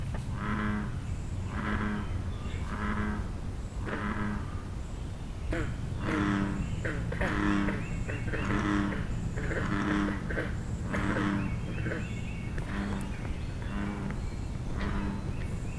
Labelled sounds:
American Bullfrog (Aquarana catesbeiana)
- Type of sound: advertisement call
- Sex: male
- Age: adult
- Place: Brinton Brook Sanctuary, Croton, New York, United States
- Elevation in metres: 20
- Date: 2014-05-04 10:30
- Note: Series from a couple of individuals, shortened intervals. Often nowadays classified in Lithobates (e.g., in AmphibiaWeb)